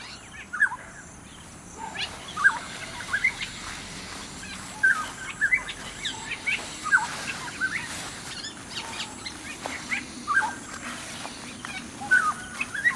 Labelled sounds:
Black-hooded Oriole (Oriolus xanthornus)
- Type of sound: call
- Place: Badagabettu, Udupi, Karnataka, India
- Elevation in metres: 30
- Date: 2019-09-23 09:30